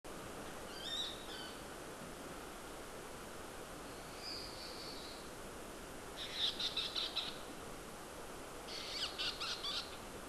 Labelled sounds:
Fork-tailed Storm Petrel (Hydrobates furcatus)
- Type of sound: song
- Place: Skeena-Queen Charlotte E, Skeena-Queen Charlotte, British Columbia, Canada
- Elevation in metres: 10
- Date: 2011-06-03 01:40
- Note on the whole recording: SM2; unmodified